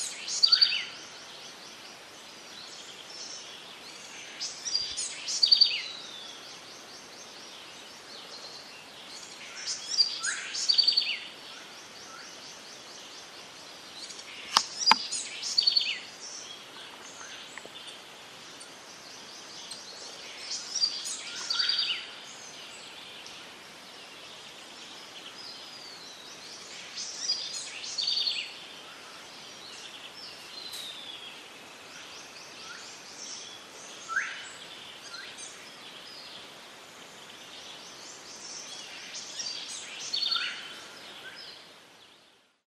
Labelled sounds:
House Wren (Troglodytes aedon)
- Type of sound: song